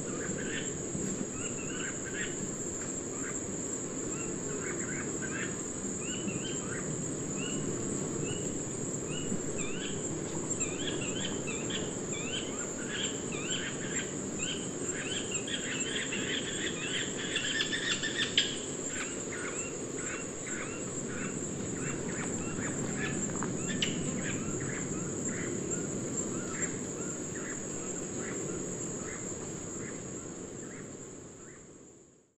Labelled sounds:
Chattering Kingfisher (Todiramphus tutus)
- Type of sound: call